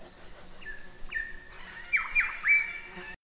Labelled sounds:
Grey Shrikethrush (Colluricincla harmonica)
- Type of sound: song
- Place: Liffey, Tasmania, Australia
- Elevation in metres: 600
- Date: 2016-01-18 11:00